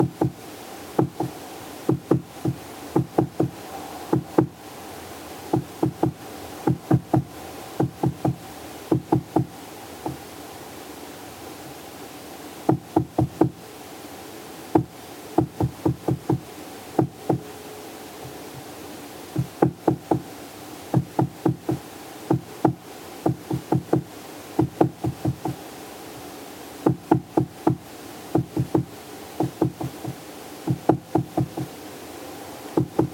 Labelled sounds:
Black Woodpecker (Dryocopus martius)
- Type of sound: drumming
- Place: Augsburg, Bavarian Swabia, Bavaria, Germany
- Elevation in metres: 500
- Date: 2015-11-26 08:30